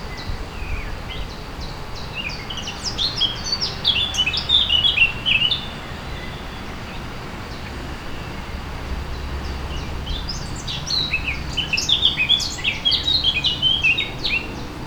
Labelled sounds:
Eurasian Blackcap (Sylvia atricapilla)
- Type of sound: song